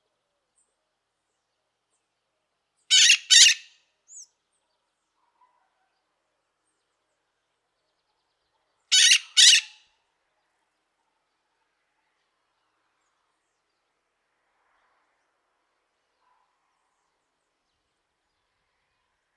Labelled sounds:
White-eyed Parakeet (Psittacara leucophthalmus)